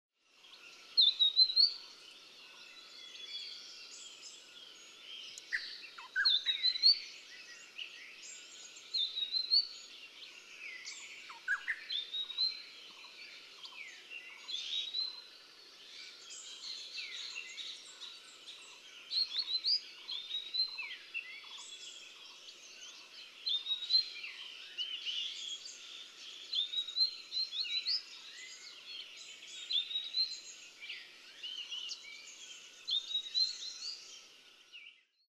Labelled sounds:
Grey-headed Canary-flycatcher (Culicicapa ceylonensis)